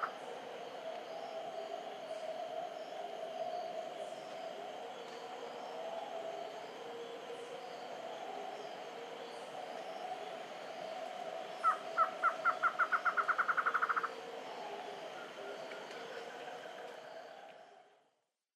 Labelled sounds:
Natterer's Slaty Antshrike (Thamnophilus stictocephalus)
- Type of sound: song